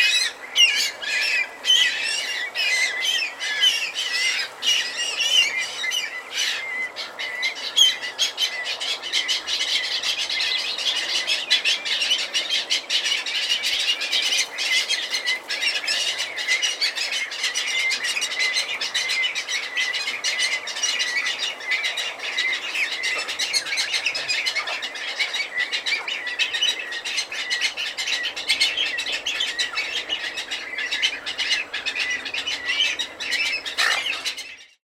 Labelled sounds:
Western Cattle Egret (Bubulcus ibis)
- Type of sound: begging call